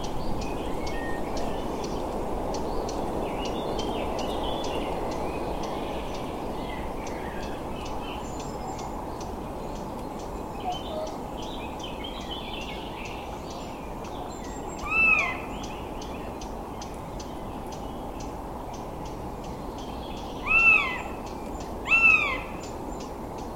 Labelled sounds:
Northern Goshawk (Accipiter gentilis)
- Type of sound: call